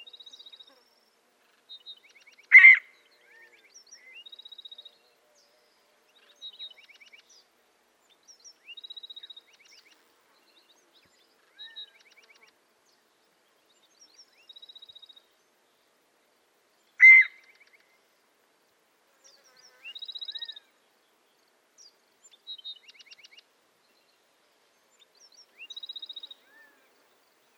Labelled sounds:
Scaled Quail (Callipepla squamata)